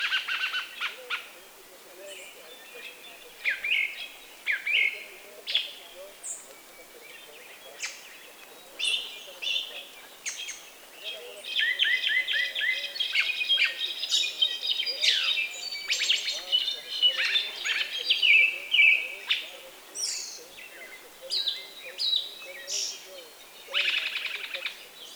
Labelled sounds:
Black Thrush (Turdus infuscatus)
- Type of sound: song